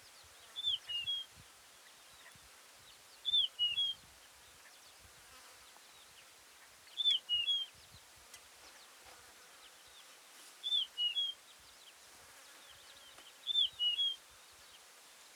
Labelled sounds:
Rufous-naped Lark (Mirafra africana)
- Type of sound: call, song
- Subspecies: athi
- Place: Kitirua Conservancy, Amboseli, Kajiado County, Kenya
- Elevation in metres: 1100
- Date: 2023-05-16 08:32